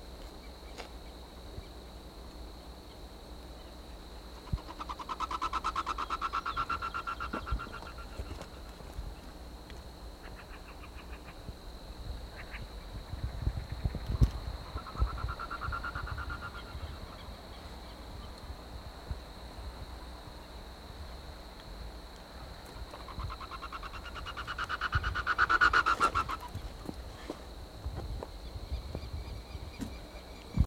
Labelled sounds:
Noble Snipe (Gallinago nobilis)
- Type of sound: roding display